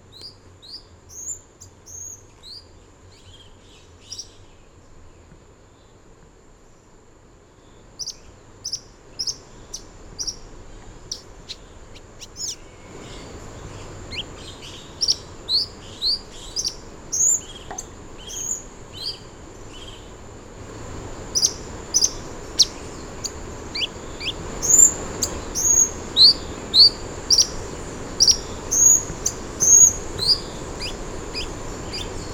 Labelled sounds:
Scaly-breasted Hummingbird (Phaeochroa cuvierii)
- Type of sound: song